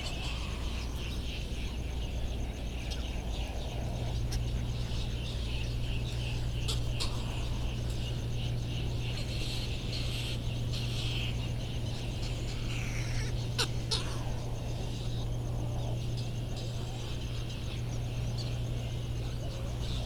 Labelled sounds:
Bonin Petrel (Pterodroma hypoleuca)